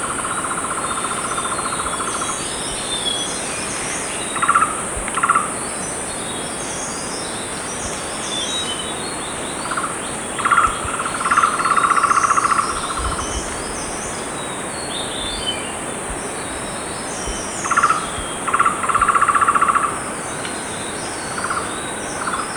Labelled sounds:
Flame-fronted Barbet (Psilopogon armillaris)
- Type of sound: song